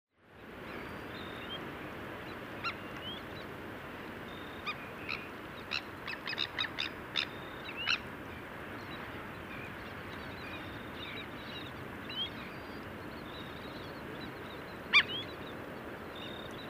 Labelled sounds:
Elegant Tern (Thalasseus elegans)
- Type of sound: flight call
- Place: Tijuana Slough NWR, trail from south end of 5th street, Imperial Beach, California, United States
- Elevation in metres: 0
- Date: 2015-04-21 08:15
- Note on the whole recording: two circle estuary and then head to ocean as three more head to ocean, a number of them were calling